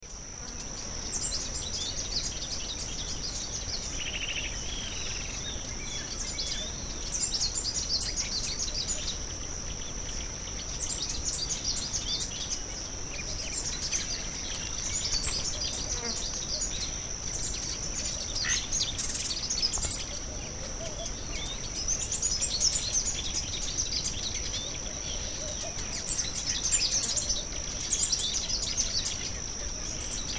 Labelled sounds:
Olive-bellied Sunbird (Cinnyris chloropygius)
- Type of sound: song
- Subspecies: orphogaster
- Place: Réserve de la Rusizi, Burundi
- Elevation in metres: 770
- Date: 2011-02-05 09:00